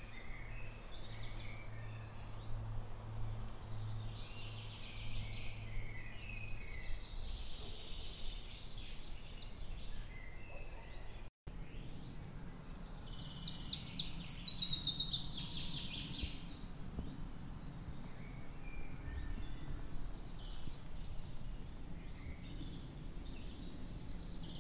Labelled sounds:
Iberian Chiffchaff (Phylloscopus ibericus)
- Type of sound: song